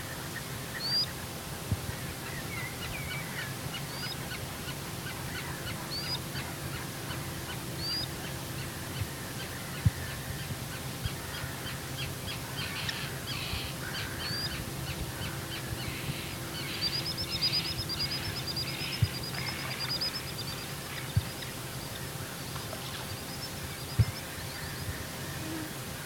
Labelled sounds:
Common Sandpiper (Actitis hypoleucos)